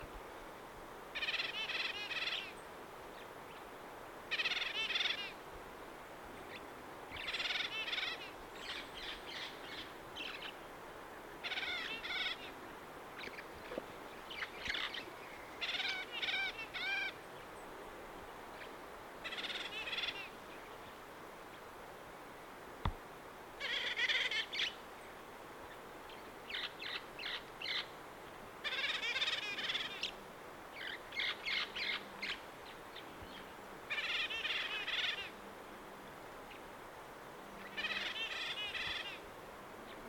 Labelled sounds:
Red-billed Parrot (Pionus sordidus)
- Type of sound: call, song, subsong
- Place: Siberia, Santa Cruz, Bolivia
- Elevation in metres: 2500
- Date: 2021-03-15 07:08